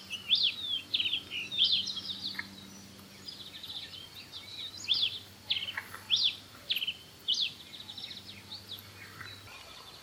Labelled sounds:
Red Pileated Finch (Coryphospingus cucullatus)
- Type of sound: song
- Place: Taquaral de Goiás, Taquaral de Goiás, Goiás, Brazil
- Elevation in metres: 750
- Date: 2022-01-27 6:23